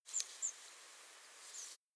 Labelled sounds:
Olive-backed Pipit (Anthus hodgsoni)
- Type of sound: flight call
- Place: Île-de-Sein, Finistère, Bretagne, France
- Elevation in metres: 0
- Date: 2019-10-10 09:00